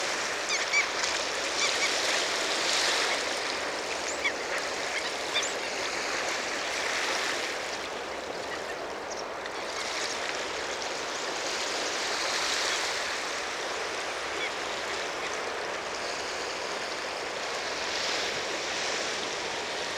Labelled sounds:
Bar-tailed Godwit (Limosa lapponica)
- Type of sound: flight call
- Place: Île-de-Sein, Finistère, Bretagne, France
- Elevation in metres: 0
- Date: 2020-09-08 08:00